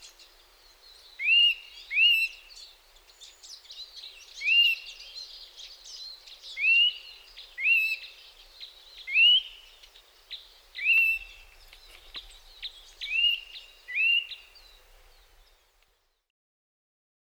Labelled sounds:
Eurasian Nuthatch (Sitta europaea)
- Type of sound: call